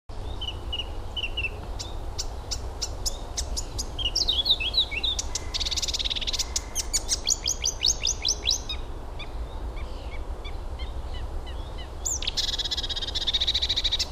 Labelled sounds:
Marsh Warbler (Acrocephalus palustris)
- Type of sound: song
- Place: Dahme-Spreewald (near Heidesee), Brandenburg, Germany
- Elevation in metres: 30
- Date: 2014-05-27 06:10